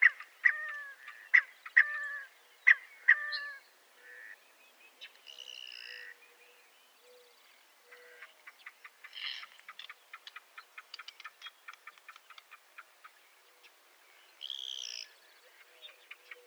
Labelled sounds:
Scaled Quail (Callipepla squamata)